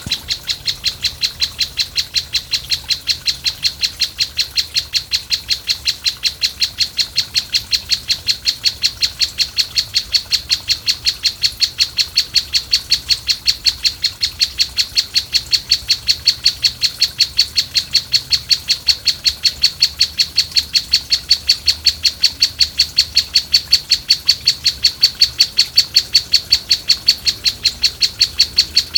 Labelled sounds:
Mouse-colored Tapaculo (Scytalopus speluncae)
- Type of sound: song
- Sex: male
- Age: juvenile
- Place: Sapiranga, Rio Grande do Sul, Brazil
- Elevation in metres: 240
- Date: 2019-08-04 15:49